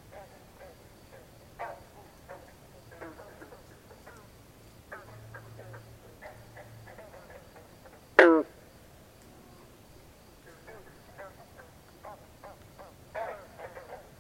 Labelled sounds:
Bronze Frog (Aquarana clamitans)
- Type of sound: advertisement call